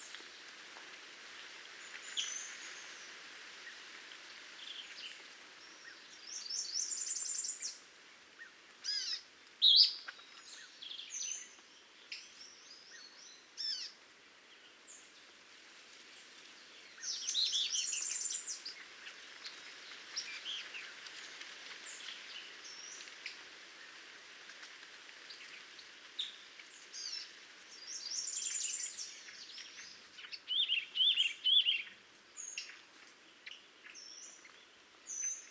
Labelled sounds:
Grey-eyed Greenlet (Hylophilus amaurocephalus)
- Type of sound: song